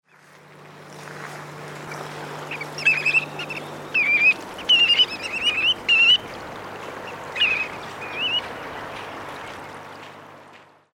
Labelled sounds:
Grey Plover (Pluvialis squatarola)
- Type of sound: call
- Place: Cairns, Queensland, Australia
- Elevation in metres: 0
- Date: 2015-08-09 07:00
- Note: habitat: beach in urban area